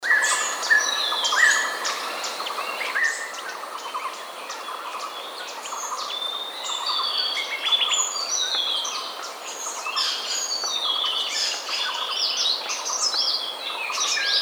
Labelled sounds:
Hainan Blue Flycatcher (Cyornis hainanus)
- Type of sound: song
- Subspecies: klossi
- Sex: male
- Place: Deo Nui San Pass, Di Linh, Vietnam
- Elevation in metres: 1200
- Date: 2014-03-14 14:04